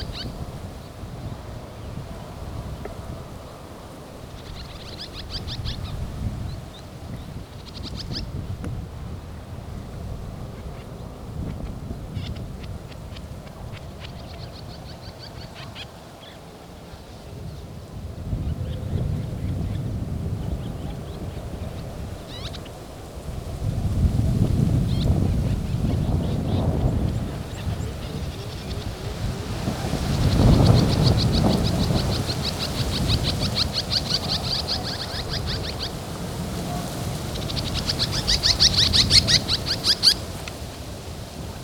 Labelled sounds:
Scissor-tailed Kite (Chelictinia riocourii)
- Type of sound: call